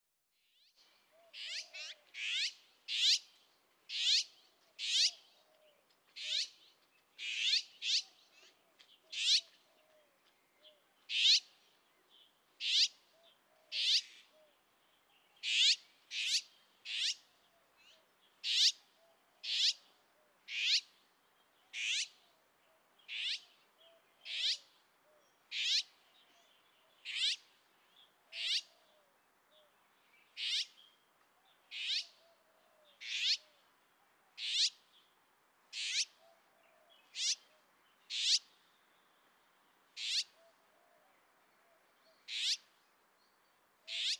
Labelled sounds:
Azure-winged Magpie (Cyanopica cyanus)
- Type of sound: begging call, call
- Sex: female
- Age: adult
- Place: Century Park, Shanghai, Pudong, China
- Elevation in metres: 10
- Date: 2019-04-27 08:15
- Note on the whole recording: 扇翅乞食